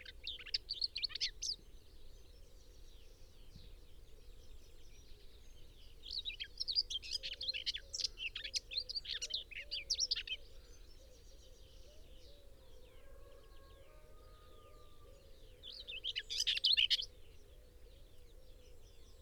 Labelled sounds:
Common Whitethroat (Curruca communis)